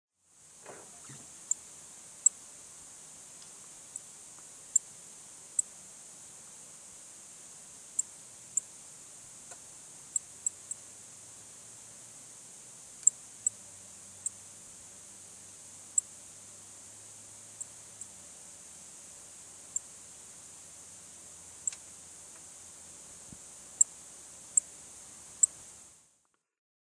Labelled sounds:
Sagebrush Sparrow (Artemisiospiza nevadensis)
- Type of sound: call
- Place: Willcox, Cochise Co., Arizona, United States
- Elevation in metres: 1280
- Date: 2010-01-16 12:11
- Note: Given from atop a small bush after flushing from the ground. The bird flicked its tail as it gave this call